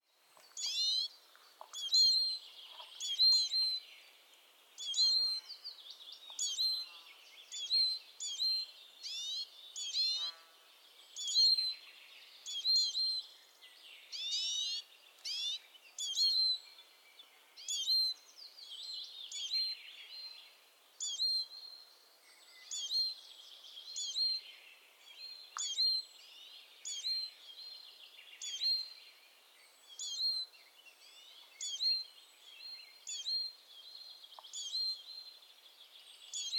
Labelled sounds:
Eurasian Siskin (Spinus spinus)
- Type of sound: call
- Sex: female, male
- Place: Śnieżnik Mt (near Międzygórze), Kłodzko County, Lower Silesian Voivodeship, Poland
- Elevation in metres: 750
- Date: 2023-06-05 13:40
- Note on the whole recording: spruce forest - 2 birds (pair), they sit not so high